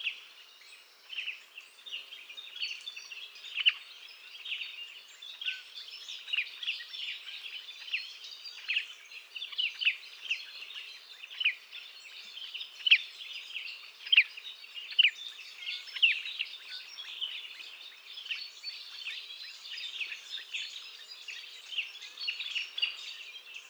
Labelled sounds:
Grey Silky-flycatcher (Ptiliogonys cinereus)
- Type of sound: call